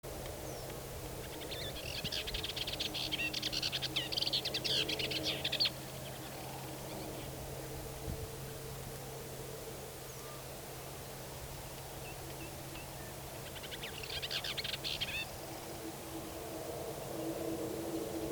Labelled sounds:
Sykes's Warbler (Iduna rama)
- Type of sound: song
- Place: Shieli District, Kyzylorda Province, Kazakhstan
- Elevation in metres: 140
- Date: 2014-05-02 07:00